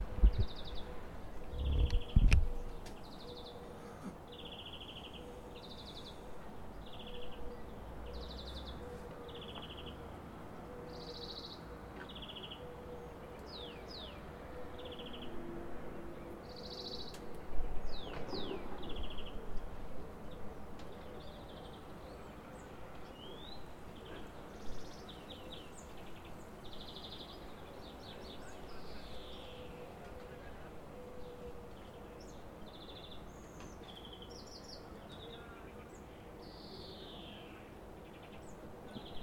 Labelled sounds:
European Greenfinch (Chloris chloris)
- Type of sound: song
- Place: Tarragonès (near Cambrils), Tarragona, Catalunya, Spain
- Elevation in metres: 30
- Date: 2020-05-13 09:30